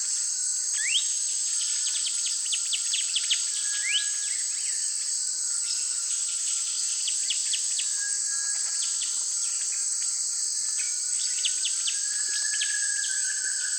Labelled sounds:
Yellow-green Grosbeak (Caryothraustes canadensis)